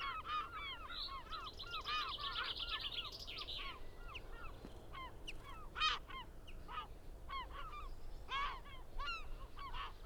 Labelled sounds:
European Herring Gull (Larus argentatus)